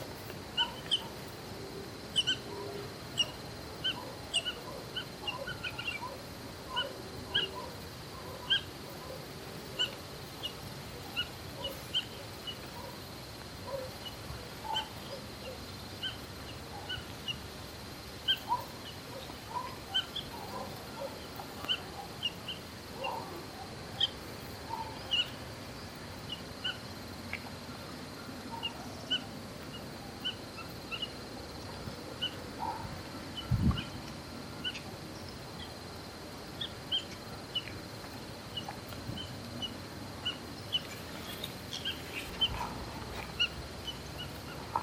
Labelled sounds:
Aplomado Falcon (Falco femoralis)
- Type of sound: call, flight call
- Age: adult
- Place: Setor Samambaia, mata seca, perto da UFG-Agronomia, Goiânia-Goiás, Brazil
- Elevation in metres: 750
- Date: 2022-06-01 9:54